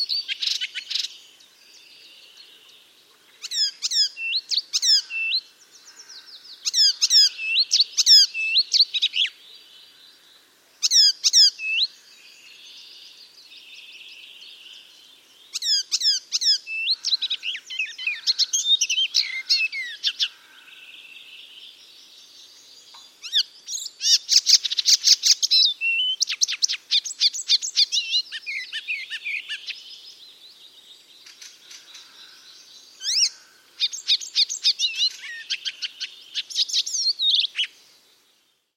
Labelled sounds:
Icterine Warbler (Hippolais icterina)
- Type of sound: song